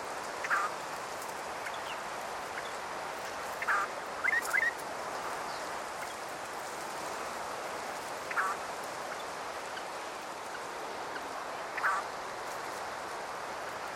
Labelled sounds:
Cape Verde Warbler (Acrocephalus brevipennis)